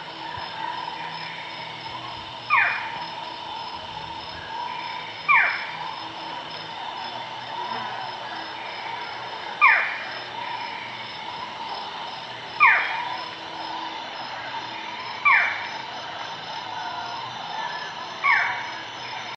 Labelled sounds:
Barred Forest Falcon (Micrastur ruficollis)
- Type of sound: song